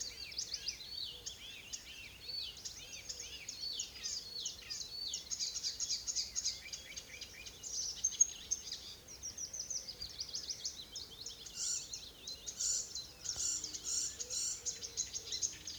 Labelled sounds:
Icterine Warbler (Hippolais icterina)
- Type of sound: song